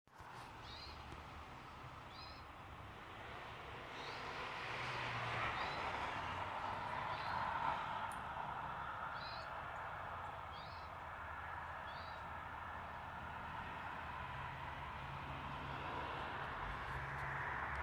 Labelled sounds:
Hermit Thrush (Catharus guttatus)
- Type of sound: call
- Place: Saanich (near Victoria), Capital, British Columbia, Canada
- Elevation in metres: 40
- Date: 2017-02-22 07:30
- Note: "Way" calls